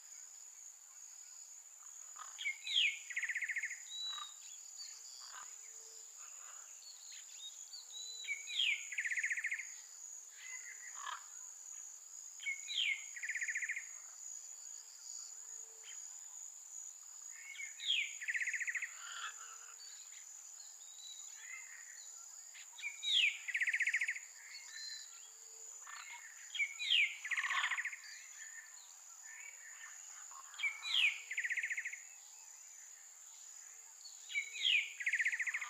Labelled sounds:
Blue-grey Saltator (Saltator coerulescens)
- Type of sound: song